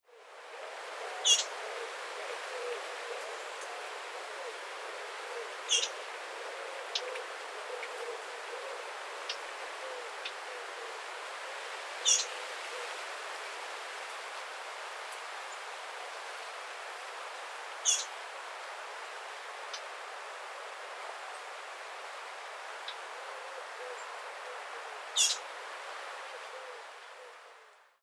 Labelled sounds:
Eurasian Blackcap (Sylvia atricapilla)
- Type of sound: call
- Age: juvenile
- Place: Mława (near Mlawa), Mława County, Masovian Voivodeship, Poland
- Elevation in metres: 140
- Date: 2015-07-19 13:30